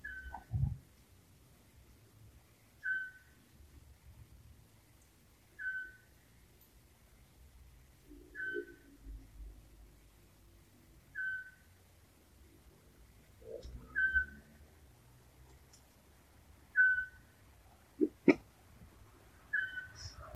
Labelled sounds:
Eurasian Scops Owl (Otus scops)
- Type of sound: song
- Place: Bordighera, Provincia di Imperia, Liguria, Italy
- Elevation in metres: 10
- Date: 2020-05-18 22:41